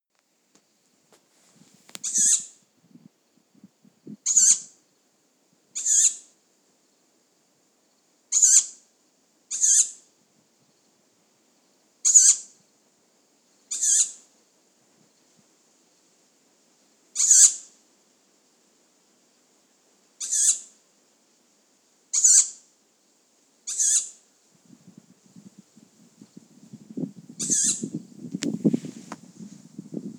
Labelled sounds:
Tawny Owl (Strix aluco)
- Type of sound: begging call
- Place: Gmina Przemęt, wolsztyński, Wielkopolskie, Poland
- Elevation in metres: 60
- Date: 2020-05-28 03:00